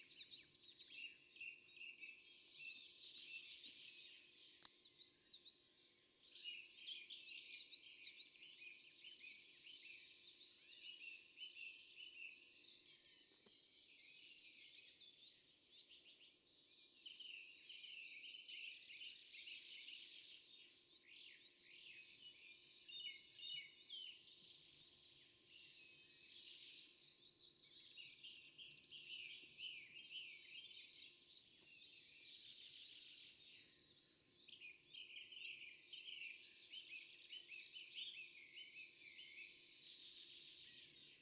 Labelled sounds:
Eurasian Treecreeper (Certhia familiaris)